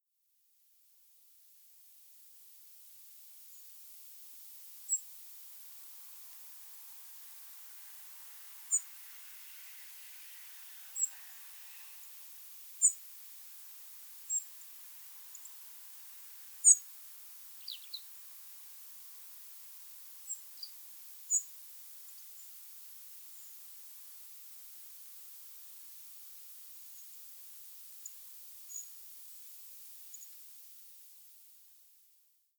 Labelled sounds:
European Robin (Erithacus rubecula)
- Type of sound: flight call, nocturnal flight call
- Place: Arnhem, Arnhem, Gelderland, Netherlands
- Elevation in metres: 10
- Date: 2019-10-23 01:08